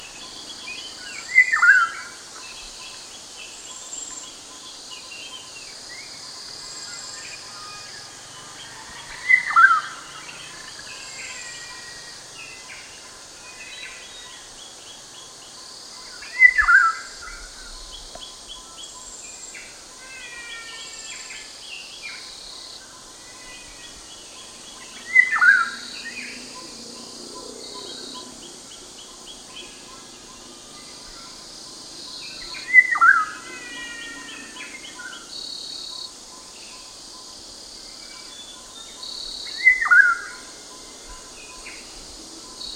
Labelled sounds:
Green-headed Oriole (Oriolus chlorocephalus)
- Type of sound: song
- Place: Amani Mountain Reserve, Tanga, Tanzania
- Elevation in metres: 1100
- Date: 2019-04-05 10:00